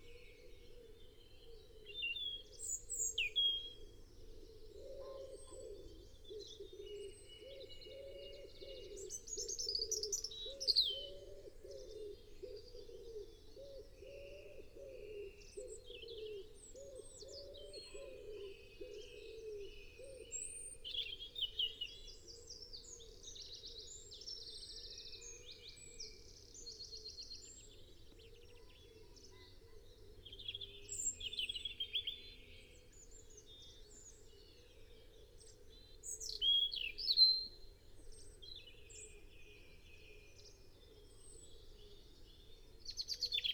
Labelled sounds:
European Robin (Erithacus rubecula)
- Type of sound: song